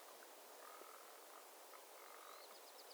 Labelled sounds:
Rock Ptarmigan (Lagopus muta)
- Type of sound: song
- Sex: male
- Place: Cervières, France
- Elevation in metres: 2500
- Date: 2023-06-21 07:30
- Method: in the hand